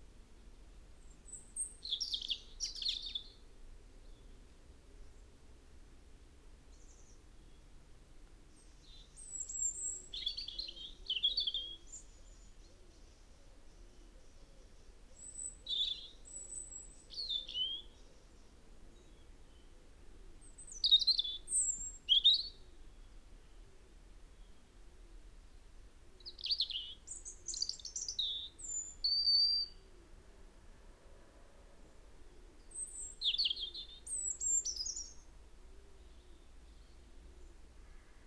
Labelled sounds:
European Robin (Erithacus rubecula)
- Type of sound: song